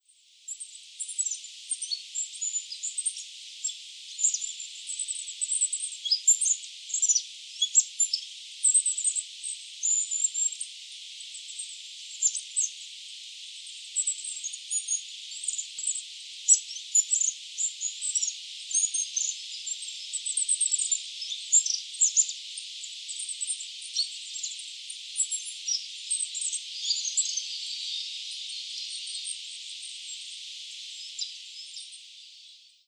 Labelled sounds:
Goldcrest (Regulus regulus)
- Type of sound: song
- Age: adult
- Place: Hoenderloo, Apeldoorn, Gelderland, Netherlands
- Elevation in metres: 90
- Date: 2020-02-22 10:00
- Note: The recording is edited because of the noise of highway A50. The bird could just been heard in the original recording. After removing noise and normalising the audio this is the result